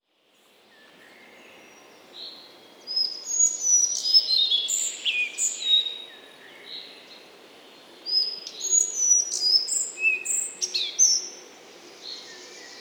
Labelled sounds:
Collared Flycatcher (Ficedula albicollis)
- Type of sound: song
- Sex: male
- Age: adult
- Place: Tychy, Tychy, Silesian Voivodeship, Poland
- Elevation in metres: 280
- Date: 2023-05-28 07:30
- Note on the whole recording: Probably single male with the nest hole. Beech wood